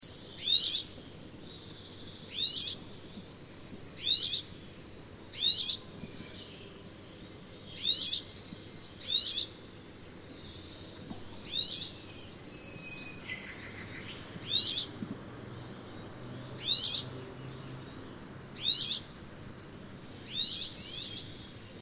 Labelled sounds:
Rock Sparrow (Petronia petronia)
- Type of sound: song
- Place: Torrent de Masquefa, Spain
- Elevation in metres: 200
- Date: 2012-05-27 7:38